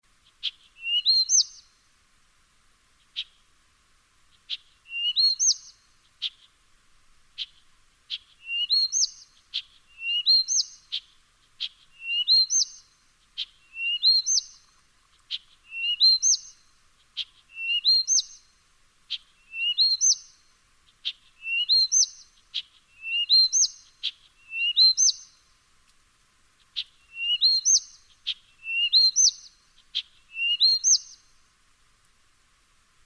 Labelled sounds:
Blyth's Reed Warbler (Acrocephalus dumetorum)
- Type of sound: song
- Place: Näs båtplats, Undenäs, Karlsborg, Västergötland, Sweden
- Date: 2003-06-02